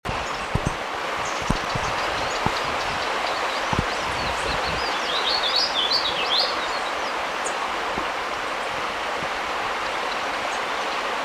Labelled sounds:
Golden-fronted Whitestart (Myioborus ornatus)
- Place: SFF Iguaque, Colombia
- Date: 2001-06-09